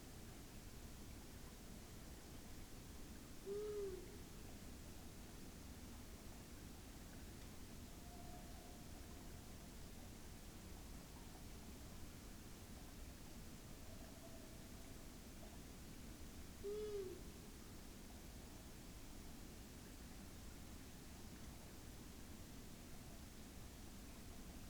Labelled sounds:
Long-eared Owl (Asio otus)